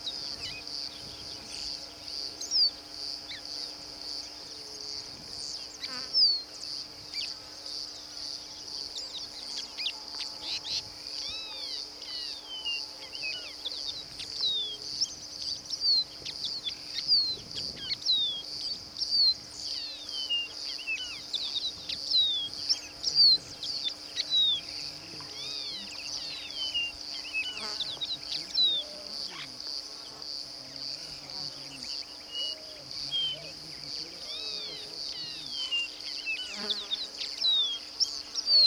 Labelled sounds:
Dark-throated Seedeater (Sporophila ruficollis)
- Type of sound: song